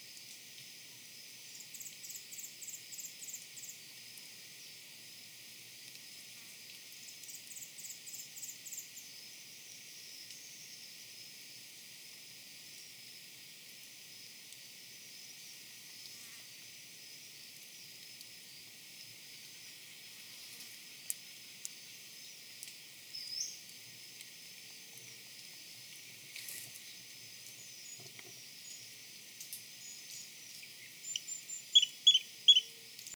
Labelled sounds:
Hangnest Tody-Tyrant (Hemitriccus nidipendulus)
- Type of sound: song